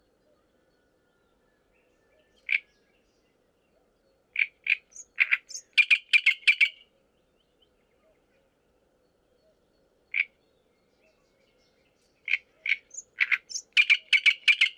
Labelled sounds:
Great Reed Warbler (Acrocephalus arundinaceus)
- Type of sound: song
- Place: Hyères, Var, Provence-Alpes-Côte d'Azur, France
- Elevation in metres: 0
- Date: 2018-04-22 07:00